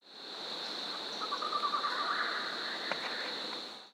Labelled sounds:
Southern Banded Snake Eagle (Circaetus fasciolatus)
- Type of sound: flight call
- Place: Korogwe, Tanga, Tanzania
- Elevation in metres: 340
- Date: 2012-10-25 11:00